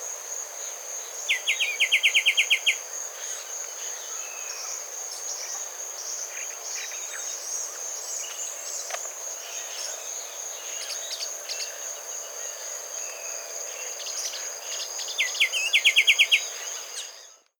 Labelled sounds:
White-winged Becard (Pachyramphus polychopterus)
- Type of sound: song
- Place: Reserva Natural Palmarí, Rio Javarí, AM, Brazil
- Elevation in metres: 80
- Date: 2018-10-01 17:30